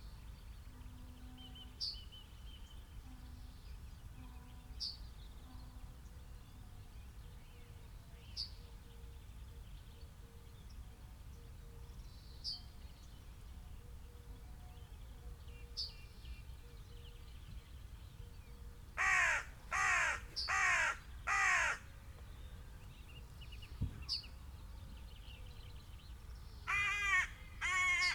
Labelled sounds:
Carrion Crow (Corvus corone)
- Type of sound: call